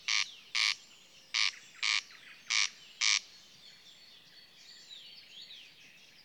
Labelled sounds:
Corn Crake (Crex crex)
- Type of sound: song
- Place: Lummelunda, Gotland, Sweden
- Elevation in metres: 0
- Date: 2015-05-28 04:41
- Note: In an open field beside the forest. Was heard occasionally the whole day